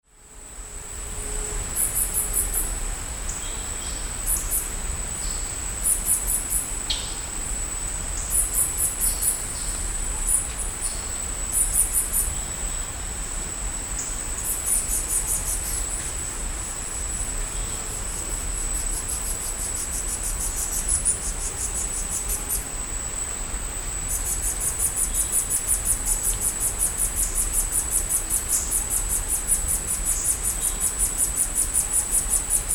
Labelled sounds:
Scarlet-breasted Dacnis (Dacnis berlepschi)
- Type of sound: begging call, begging calls, juveniles
- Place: Esmeraldas: Playa de Oro, village and vicinity, Río Santiago, Ecuador
- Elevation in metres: 130
- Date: 1997-08-06